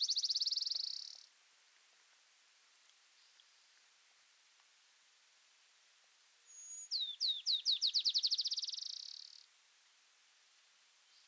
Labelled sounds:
Black-chinned Sparrow (Spizella atrogularis)
- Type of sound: song